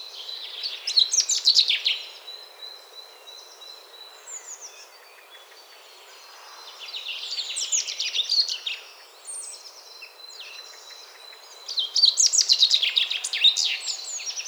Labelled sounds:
Common Chaffinch (Fringilla coelebs)
- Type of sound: song